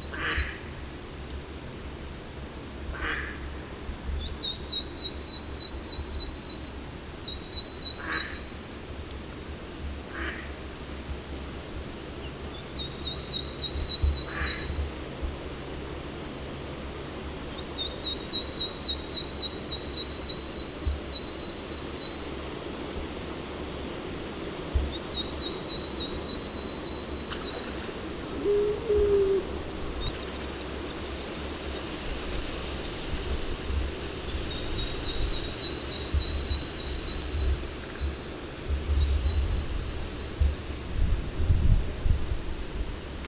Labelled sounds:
Mallard (Anas platyrhynchos)